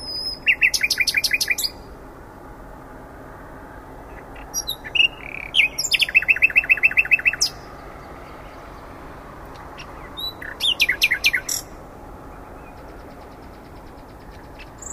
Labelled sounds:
Common Nightingale (Luscinia megarhynchos)
- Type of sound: song